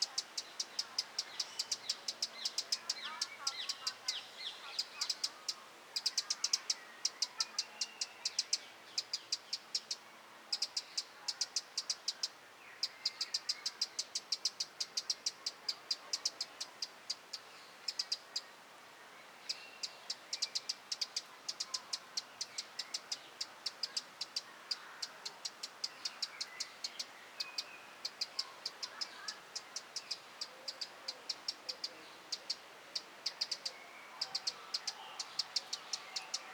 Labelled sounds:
Eurasian Wren (Troglodytes troglodytes)
- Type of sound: call